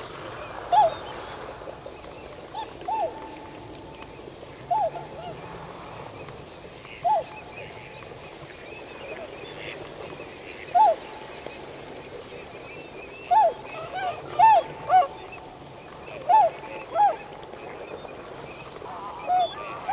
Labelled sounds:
Tundra Swan (Cygnus columbianus)
- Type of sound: call